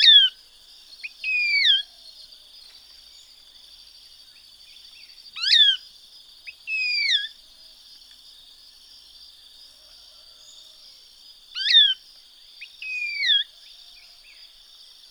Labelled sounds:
Maranon Spinetail (Synallaxis maranonica)
- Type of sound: song